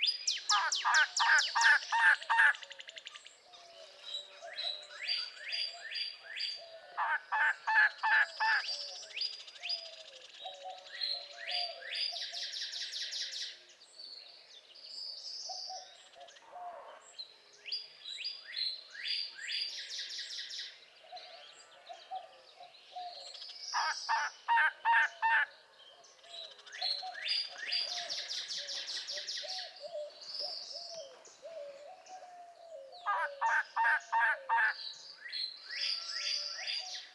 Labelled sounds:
Elegant Trogon (Trogon elegans)
- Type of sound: song